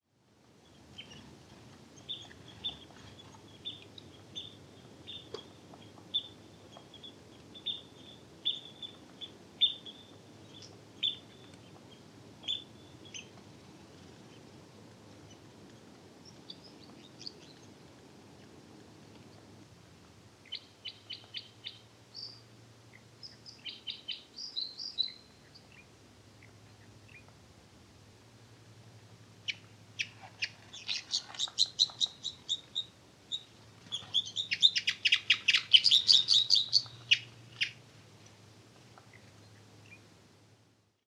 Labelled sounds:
Parrot Crossbill (Loxia pytyopsittacus)
- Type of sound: flight call, song
- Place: Bullmark, Umeå Municipality, Västerbotten County, Sweden
- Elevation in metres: 70
- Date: 2024-03-09 14:00
- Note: SNR 50dB (ISO/ITU). Call type N21